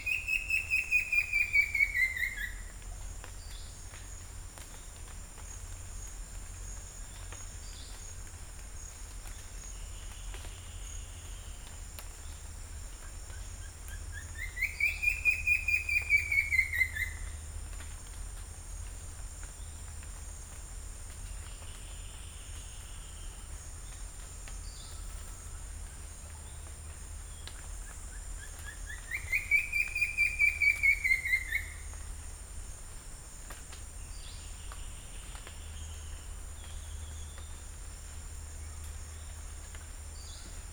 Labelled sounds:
Cocoa Woodcreeper (Xiphorhynchus susurrans)
- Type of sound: song